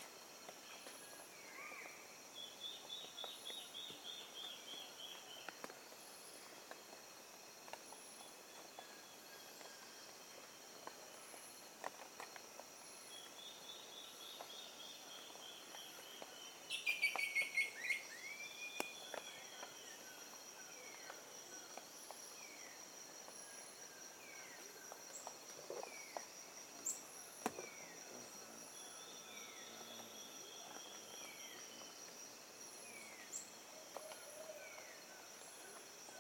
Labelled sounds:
Elegant Woodcreeper (Xiphorhynchus elegans)
- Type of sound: call